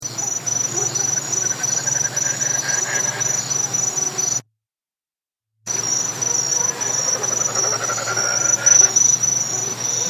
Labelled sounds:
South American Snipe (Gallinago paraguaiae)
- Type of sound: song
- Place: Flor d'Oro, Noel Kempff Mercado NP, Santa Cruz, Bolivia
- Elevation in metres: 200
- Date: 1994-03-07 18:50
- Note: In the savanna